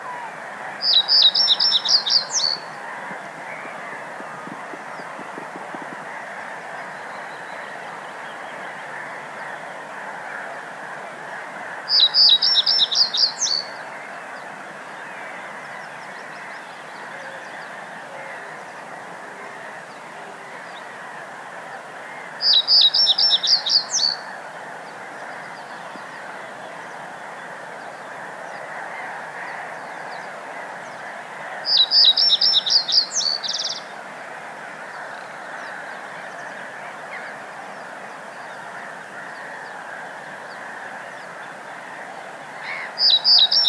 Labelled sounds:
Common Reed Bunting (Emberiza schoeniclus)
- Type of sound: call
- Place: Nasva, Saare maakond, Estonia
- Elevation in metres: 0
- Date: 2020-05-05 05:18
- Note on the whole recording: Somewhere in the reeds near the sea bay repeating almost same calling in relatively long intervals. No others with similar pattern nearby